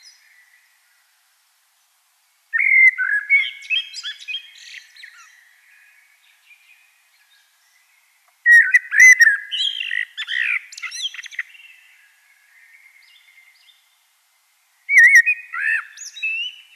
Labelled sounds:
Common Blackbird (Turdus merula)
- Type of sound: song